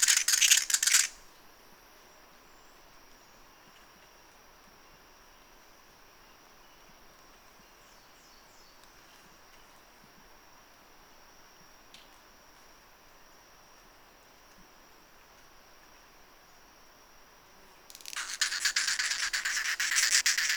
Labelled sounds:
White-headed Wren (Campylorhynchus albobrunneus)
- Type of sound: song